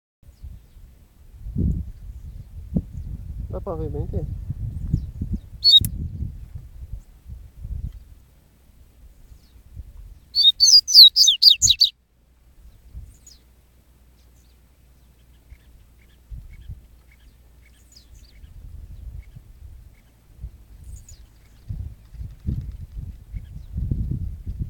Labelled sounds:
Yellow-bellied Seedeater (Sporophila nigricollis)
- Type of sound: song
- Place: Assentamentos no pé da Serra Grande-Pão de Açúcar-alagoas-Brasil, Brazil
- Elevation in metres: 200
- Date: 2012-07-15 07:35
- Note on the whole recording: Por aqui ainda se encontra nas matas papas capim de canto lindos que lembram a imitação daqueles antigos (mais ou menos extintos pela dificuldade em encontra-los cantando) considerados cantos limpos